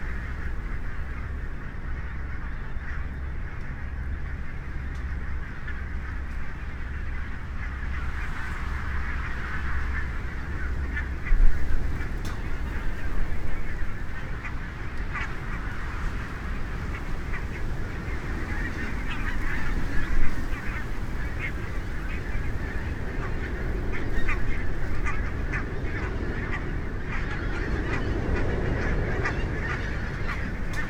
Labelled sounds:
Barnacle Goose (Branta leucopsis)